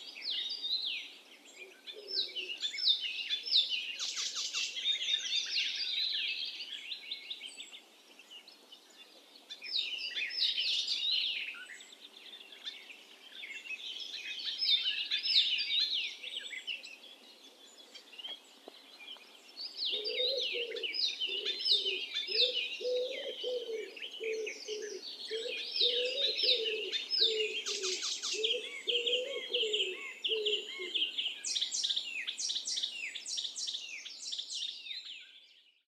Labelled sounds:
Common Rosefinch (Carpodacus erythrinus)
- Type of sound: song